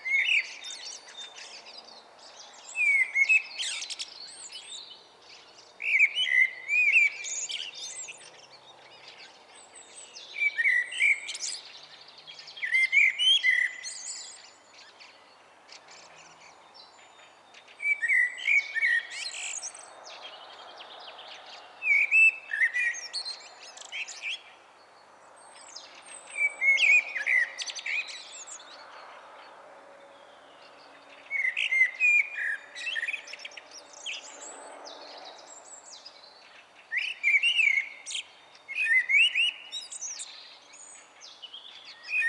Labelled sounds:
Common Blackbird (Turdus merula)
- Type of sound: song